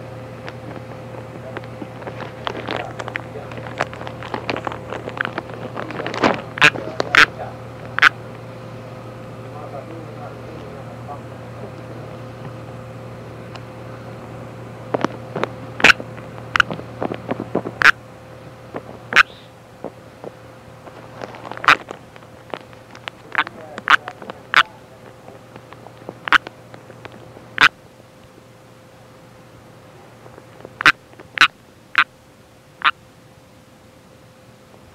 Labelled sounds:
Dendropsophus marmoratus